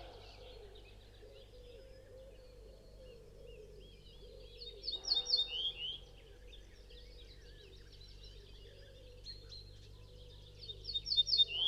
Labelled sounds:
Ortolan Bunting (Emberiza hortulana)
- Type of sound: song